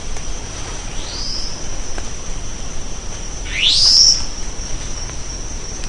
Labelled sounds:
White-crowned Manakin (Pseudopipra pipra)
- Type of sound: song
- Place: Alto Anchicaya, corregimiento El Danubio, Valle, Colombia
- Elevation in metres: 808
- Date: 2010-10-31 07:33